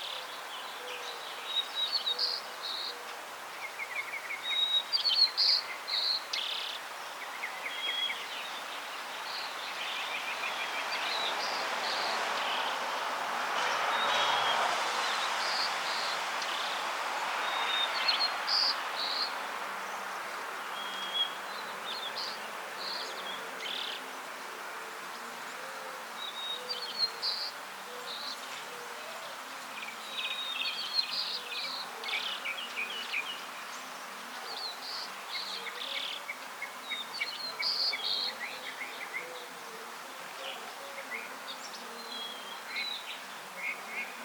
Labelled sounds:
White-crowned Sparrow (Zonotrichia leucophrys)
- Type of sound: song